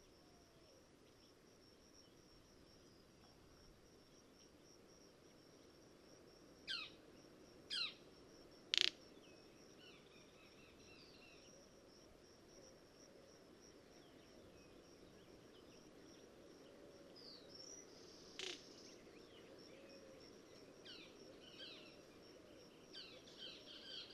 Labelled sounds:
Greater Roadrunner (Geococcyx californianus)
- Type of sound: bill rattle